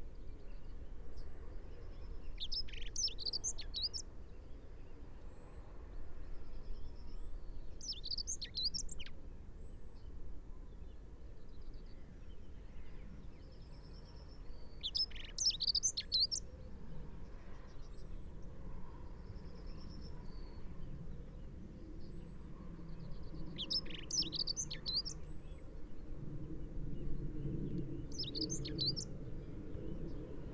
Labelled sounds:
Dunnock (Prunella modularis)
- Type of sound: song